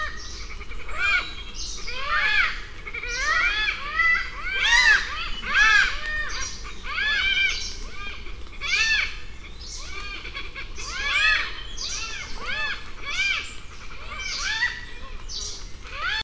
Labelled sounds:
Malabar Pied Hornbill (Anthracoceros coronatus)
- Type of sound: call